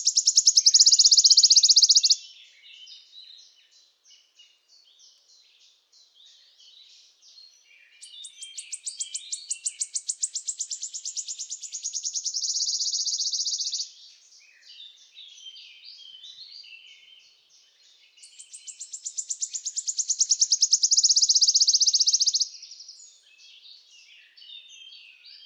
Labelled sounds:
Wood Warbler (Phylloscopus sibilatrix)
- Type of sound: song